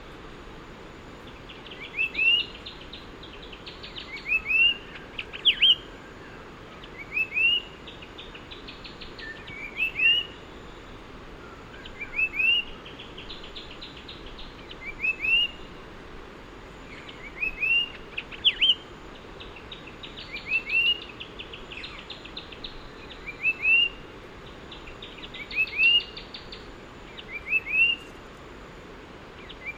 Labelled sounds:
Red-tailed Vanga (Calicalicus madagascariensis)
- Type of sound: call, song
- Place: Andohahela National Park, Manangotsy area, Madagascar
- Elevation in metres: 340
- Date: 2017-11-22 07:00